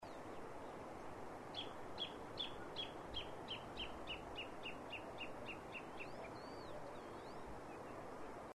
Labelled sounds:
Chestnut-backed Thornbird (Phacellodomus dorsalis)
- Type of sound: call, song
- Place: rd to Chuquibamba, Maranon Valley, Peru
- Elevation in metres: 1730
- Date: 2006-06-21 08:30